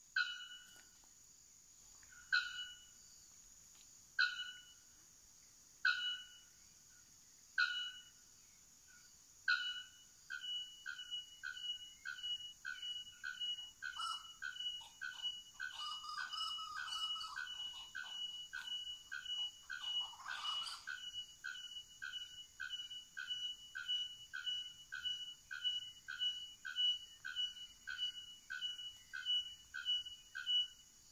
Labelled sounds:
Bare-throated Bellbird (Procnias nudicollis)
- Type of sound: song
- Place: Reserva Natural del Bosque Mbaracayú, Paraguay
- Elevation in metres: 170
- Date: 2018-12-07 14:30